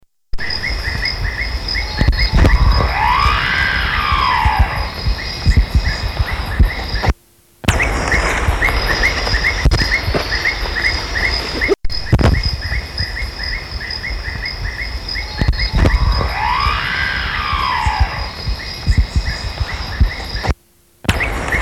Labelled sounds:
Wattled Guan (Aburria aburri)
- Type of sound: Song
- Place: Peru Road to Yurimaguas, near Tarapoto, dept San Martin, Peru
- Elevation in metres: 890